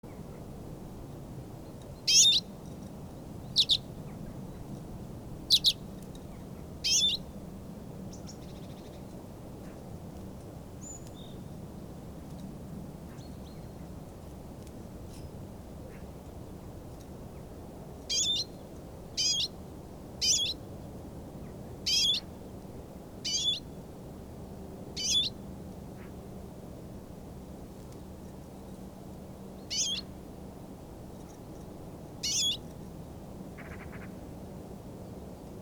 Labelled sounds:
Common Redpoll (Acanthis flammea)
- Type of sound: call
- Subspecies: flammea
- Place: Cheboksary, gorod Cheboksary, Республика Чувашская - Чувашия, Russian Federation
- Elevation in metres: 190
- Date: 2018-01-19 09:30